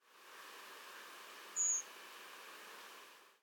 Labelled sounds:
Redwing (Turdus iliacus)
- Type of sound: nocturnal flight call
- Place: Bardanac (near Pessac), Gironde, Nouvelle-Aquitaine, France
- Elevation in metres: 30
- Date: 2021-12-14 05:00